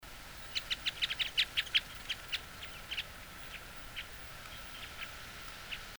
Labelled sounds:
Cassia Crossbill (Loxia sinesciuris)
- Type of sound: flight call
- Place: Upper Porcupine Springs Campground, Cassia Co., Idaho, United States
- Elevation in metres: 2110
- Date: 2009-09-13 8:20
- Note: Type 9